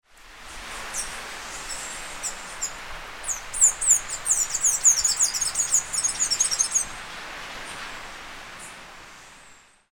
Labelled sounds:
Lesser Antillean Tanager (Stilpnia cucullata)
- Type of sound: song
- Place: N of Kingstown, St Vincent & Grenadines
- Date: 2009-04-15 14:00